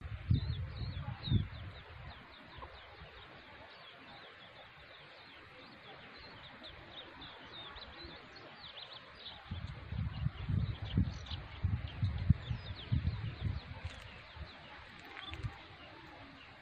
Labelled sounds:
Pale White-eye (Zosterops flavilateralis)
- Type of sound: song
- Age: adult
- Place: Mandegee farm, oloitoktok, Kenya
- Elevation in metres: 1500
- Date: 2020-10-04 16:52
- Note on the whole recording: some domestic hens interfering with recording